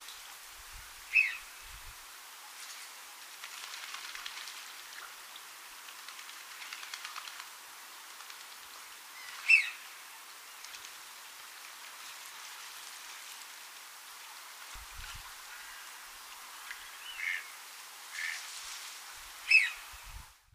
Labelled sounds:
Eurasian Wigeon (Mareca penelope)
- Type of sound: call
- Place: Cotswold District (near Shorncote), Gloucestershire, England, United Kingdom
- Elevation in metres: 90
- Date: 2014-11-16 14:00